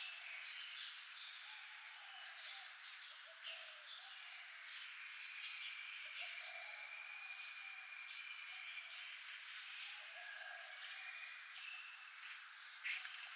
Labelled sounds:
Pale Thrush (Turdus pallidus)
- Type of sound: call